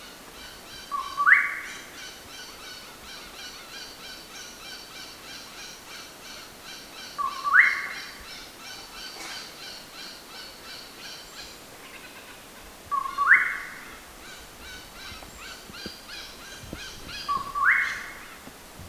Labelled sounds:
Fülleborn's Boubou (Laniarius fuelleborni)
- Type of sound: call
- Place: Dibililo camp, Mafwemiro forest, Mpwapwa, Dodoma Region, Tanzania
- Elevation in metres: 1972
- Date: 2019-06-13 17:43